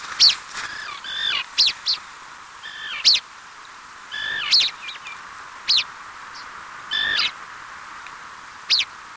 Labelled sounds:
Richard's Pipit (Anthus richardi)
- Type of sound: call
- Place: Buir Nuur Laguna #1, Mongolia
- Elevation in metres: 578
- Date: 2010-08-06 10:00